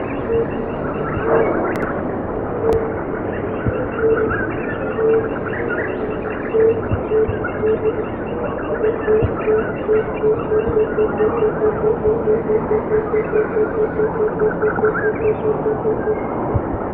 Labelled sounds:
Tambourine Dove (Turtur tympanistria)
- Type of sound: song
- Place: Erunwon (near Ijebu Ode), Ijebu ode, Ogun State, Nigeria
- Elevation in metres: 70
- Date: 2018-01-31 07:30